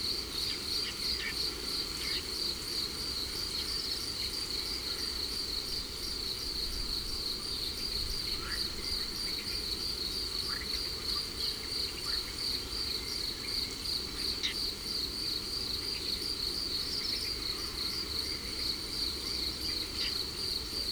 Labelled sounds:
Whiskered Tern (Chlidonias hybrida)
- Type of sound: nocturnal flight call
- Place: Guerfand, Saône-et-Loire, Bourgogne-Franche-Comté, France
- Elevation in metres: 200
- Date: 2021-06-17 04:30